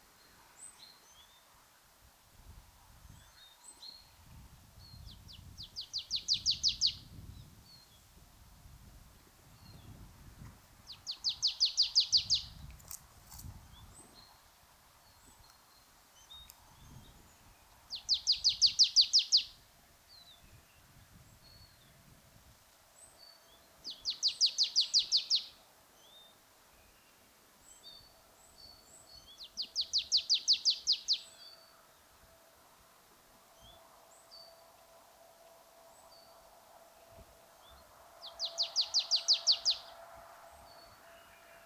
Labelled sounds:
Marsh Tit (Poecile palustris)
- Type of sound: song